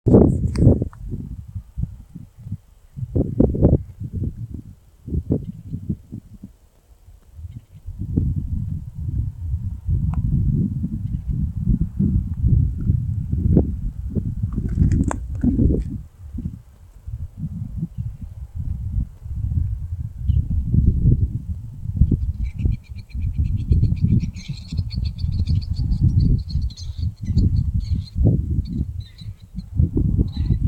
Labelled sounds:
Grey Partridge (Perdix perdix)
- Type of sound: call, song
- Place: Sedegliano (near Grions), Ente di decentramento regionale di Udine, Friuli-Venezia Giulia, Italy
- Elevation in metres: 90
- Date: 2023-09-18 19:30